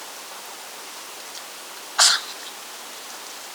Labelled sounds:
Griffon Vulture (Gyps fulvus)
- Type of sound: call
- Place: Parque Nacional de Monfragüe (near Torrejón el Rubio), Cáceres, Extremadura, Spain
- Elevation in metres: 260
- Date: 2018-07-01 07:00